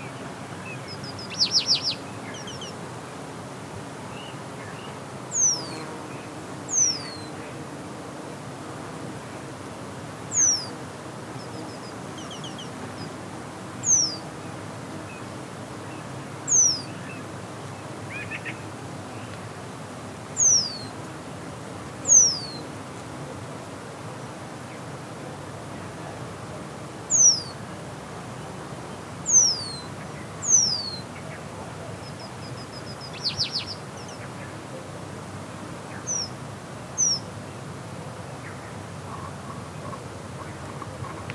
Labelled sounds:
White-crowned Penduline Tit (Remiz coronatus)
- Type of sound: call, song
- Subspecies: stoliczkae
- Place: UB Ponds (sewage works) Ulaanbaatar, Mongolia
- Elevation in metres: 1300
- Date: 2013-05-15 17:00